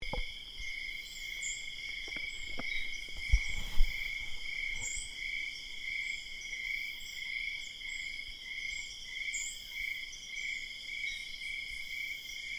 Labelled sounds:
White-bellied Robin-Chat (Cossyphicula roberti)
- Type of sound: begging call
- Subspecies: roberti
- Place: Gran Caldera de Luba (Acampamento Norte y Senderos), Equatorial Guinea
- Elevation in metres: 1100
- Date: 2016-01-29 16:00